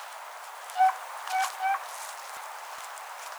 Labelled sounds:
Northern Raven (Corvus corax)
- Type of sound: call
- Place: Mesa Trail, Boulder County, Colorado, United States
- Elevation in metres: 1700
- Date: 2016-01-24 13:26